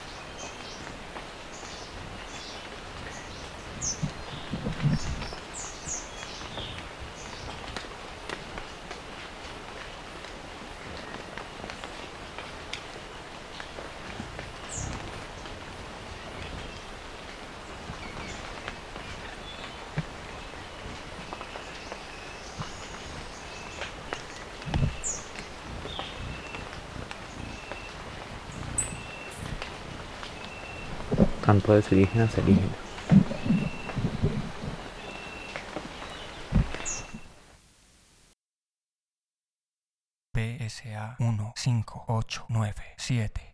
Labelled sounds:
Bronzy Inca (Coeligena coeligena)
- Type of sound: call
- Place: Apía, Risaralda, Colombia
- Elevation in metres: 2200